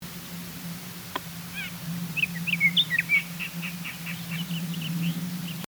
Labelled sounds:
Scott's Oriole (Icterus parisorum)
- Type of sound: song
- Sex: male
- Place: Ash Meadows NWR-Point of Rocks, Nye County, Nevada, United States
- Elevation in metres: 700
- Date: 2018-05-16 06:30
- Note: About 100ft away in shrubs bordering creek and riparian corridor. Apparent second year male